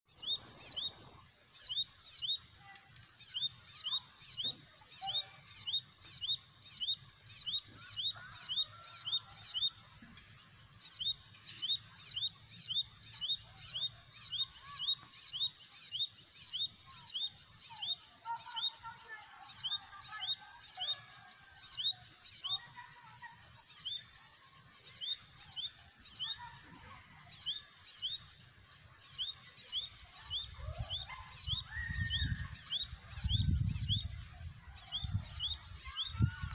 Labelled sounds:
Collared Sunbird (Hedydipna collaris)
- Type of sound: song
- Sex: female
- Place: Mandegee farm, oloitoktok, Kenya
- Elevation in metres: 1500
- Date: 2020-09-19 17:08
- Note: a bird singing near a female variable sunbird